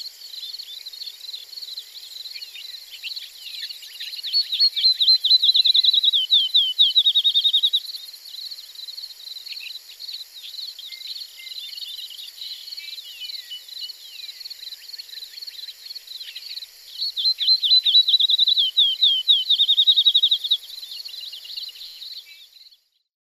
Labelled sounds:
Field Sparrow (Spizella pusilla)
- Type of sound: dawn song